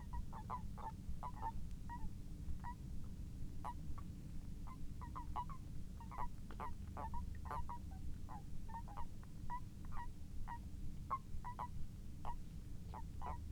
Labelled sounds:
Common Toad (Bufo bufo)
- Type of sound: advertisement call